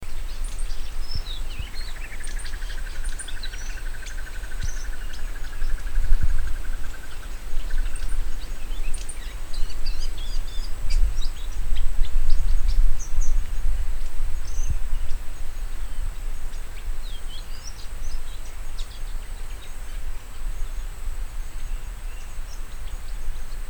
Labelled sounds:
Madagascar Magpie-Robin (Copsychus albospecularis)
- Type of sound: subsong
- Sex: male
- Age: adult
- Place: Northeast Montagne des Français, Madagascar
- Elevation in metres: 140
- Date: 2021-06-22 06:30